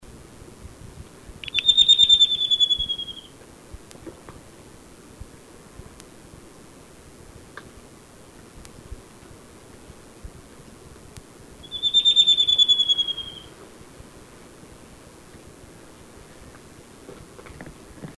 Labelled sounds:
Slaty-crowned Antpitta (Grallaricula nana)
- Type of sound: song
- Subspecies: nana
- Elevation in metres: 2100
- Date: 1992-09-13